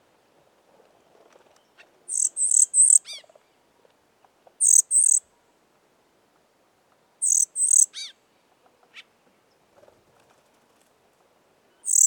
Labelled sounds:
Fiscal Flycatcher (Melaenornis silens)
- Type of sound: song
- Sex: male
- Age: adult
- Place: Makana Local Municipality (near Makhanda), Western District, Eastern Cape, South Africa
- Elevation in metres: 200
- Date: 2021-10-02 07:30
- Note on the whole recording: Male flycatcher seen singing from the top of a bush in a sheltered valley in the early morning in spring